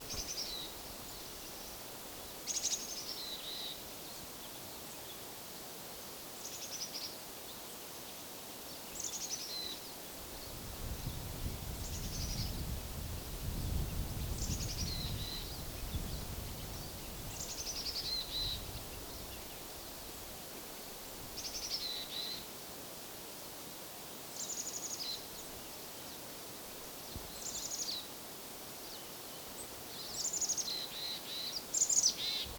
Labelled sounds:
Mountain Chickadee (Poecile gambeli)
- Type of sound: call
- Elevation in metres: 1600
- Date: 2017-03-10 16:28